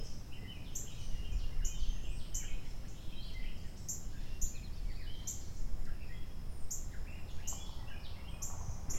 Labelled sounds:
Northern Cardinal (Cardinalis cardinalis)
- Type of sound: call
- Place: Marsh Creek State Park, Chester, Pennsylvania, United States
- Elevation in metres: 120
- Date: 2013-07-07 08:30